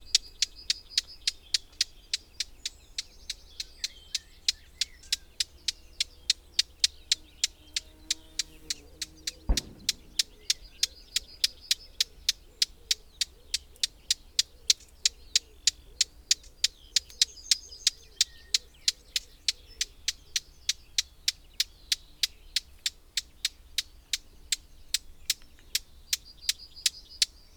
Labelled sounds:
Lesser Whitethroat (Curruca curruca)
- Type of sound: call
- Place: Ryedale District (near West Lutton), North Yorkshire, England, United Kingdom
- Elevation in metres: 100
- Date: 2016-06-13 07:58